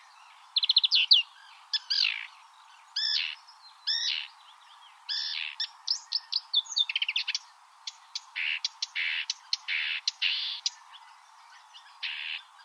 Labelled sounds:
Marsh Warbler (Acrocephalus palustris)
- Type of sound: song